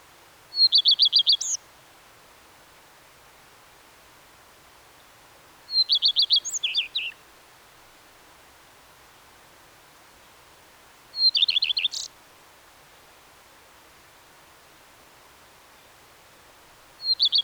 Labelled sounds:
Common Redstart (Phoenicurus phoenicurus)
- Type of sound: song